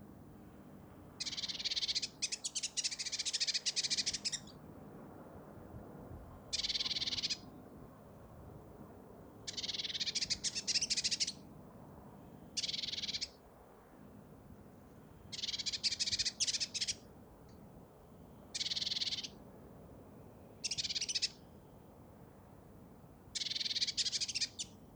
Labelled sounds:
Great Tit (Parus major)